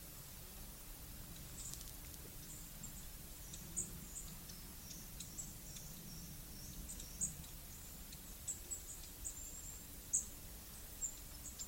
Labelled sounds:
Long-tailed Tit (Aegithalos caudatus)
- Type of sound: flight call